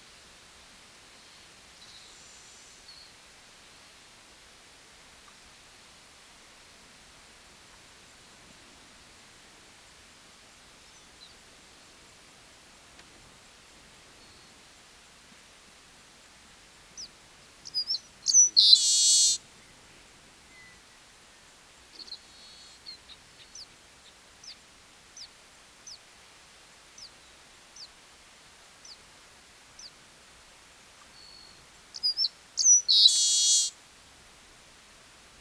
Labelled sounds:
Red-breasted Blackbird (Leistes militaris)
- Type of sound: song